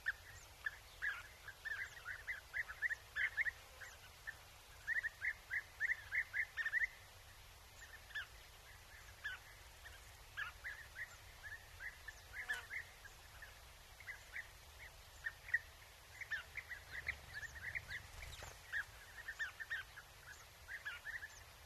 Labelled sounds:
European Bee-eater (Merops apiaster)